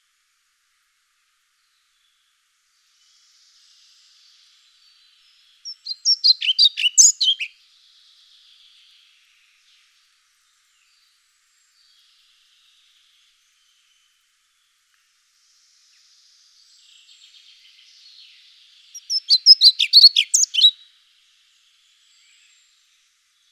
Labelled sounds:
European Pied Flycatcher (Ficedula hypoleuca)
- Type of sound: song